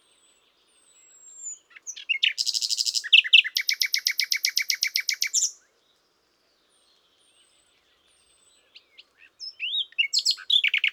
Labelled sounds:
Common Nightingale (Luscinia megarhynchos)
- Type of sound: song